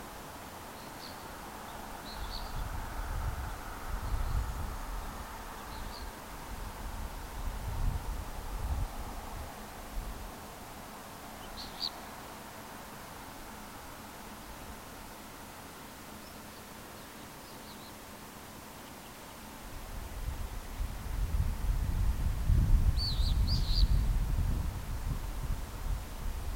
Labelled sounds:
Pallid Swift (Apus pallidus)
- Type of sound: call
- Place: Al Hufuf and Al Mubarraz, Al-Ahsa, Eastern Province, Saudi Arabia
- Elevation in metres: 140
- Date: 2020-11-14 17:30